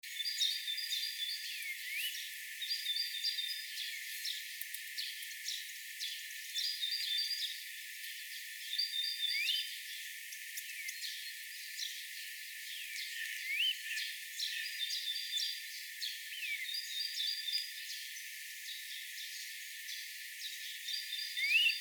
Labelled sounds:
Eurasian Nuthatch (Sitta europaea)
- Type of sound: call
- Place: Cheboksary, gorod Cheboksary, Республика Чувашская - Чувашия, Russian Federation
- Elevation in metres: 190
- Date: 2014-03-14 12:00